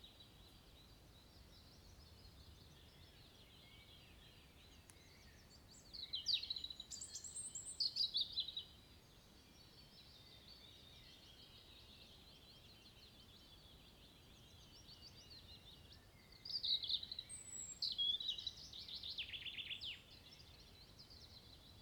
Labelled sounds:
European Robin (Erithacus rubecula)
- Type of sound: song